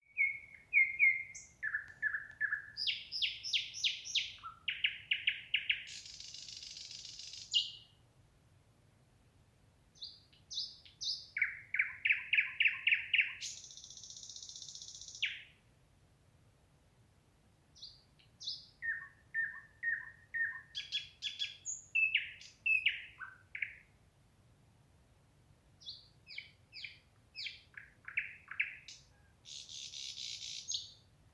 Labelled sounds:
Thrush Nightingale (Luscinia luscinia)
- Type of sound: song
- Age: adult
- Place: Purolahti, Helsinki, Uusimaa, Finland
- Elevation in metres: 10
- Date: 2020-05-16 01:00